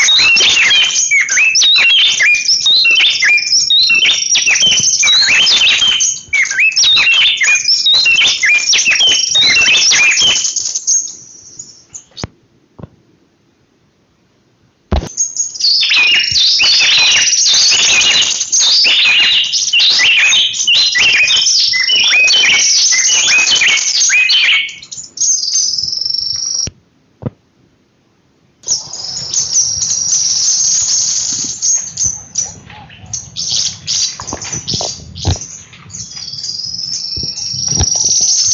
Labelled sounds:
Bar-winged Wood Wren (Henicorhina leucoptera)
- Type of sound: call
- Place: Pampa del Burro, Yambrasbamba district, Amazonas, Peru
- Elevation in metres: 1835